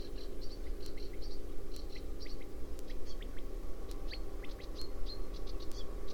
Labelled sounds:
Common Quail (Coturnix coturnix)
- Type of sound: song
- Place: Tacumshin Lake (East End), County Wexford, Ireland
- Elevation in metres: 0
- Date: 2022-07-09 02:00
- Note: Nocmig